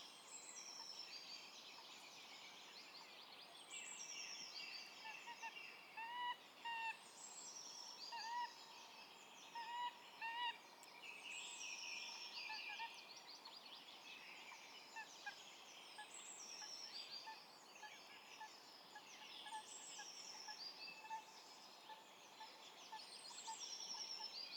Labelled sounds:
Eurasian Coot (Fulica atra)
- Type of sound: call